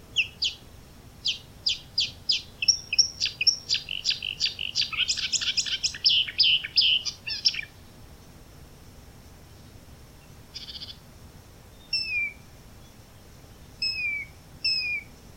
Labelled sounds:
Marsh Warbler (Acrocephalus palustris)
- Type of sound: song